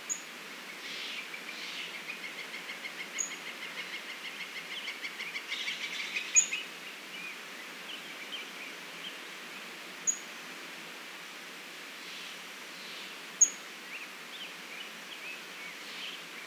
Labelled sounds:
Cordilleran Flycatcher (Empidonax occidentalis)
- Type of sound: call